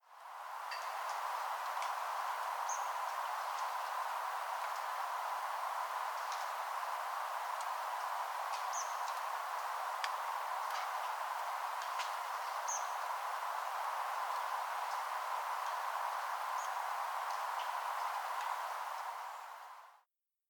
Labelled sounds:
Tree Pipit (Anthus trivialis)
- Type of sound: nocturnal flight call
- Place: Stockholm, Stockholm Municipality, Stockholms län, Sweden
- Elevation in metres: 40
- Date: 2020-08-18 03:30